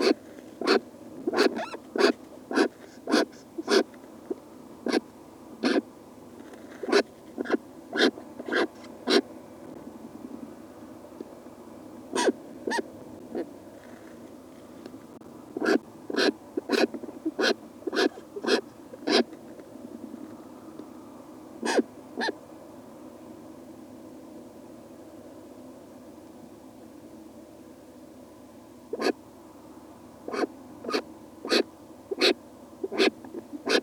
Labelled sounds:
Snow Petrel (Pagodroma nivea)
- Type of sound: call